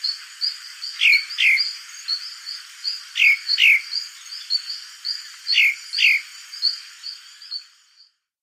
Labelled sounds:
Pale-breasted Thrush (Turdus leucomelas)
- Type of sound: call
- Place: Reserva Ecológica de Guapi Açu (REGUA), RJ, Brazil
- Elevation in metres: 30
- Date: 2015-09-08 07:00